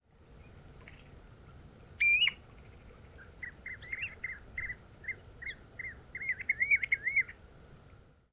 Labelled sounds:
Common Ringed Plover (Charadrius hiaticula)
- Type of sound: call, subsong
- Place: Hyères, Var, Provence-Alpes-Côte d'Azur, France
- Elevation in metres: 0
- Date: 2020-05-05 17:56